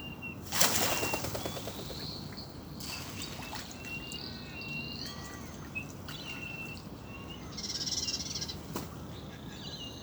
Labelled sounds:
Little Grassbird (Poodytes gramineus)